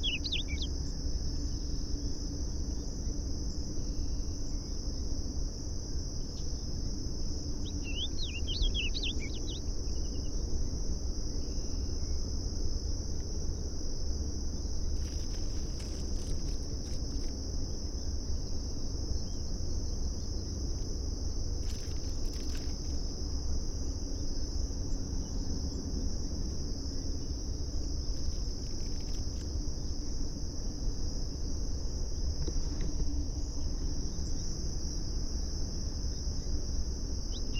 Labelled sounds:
Grey-crowned Yellowthroat (Geothlypis poliocephala)
- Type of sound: song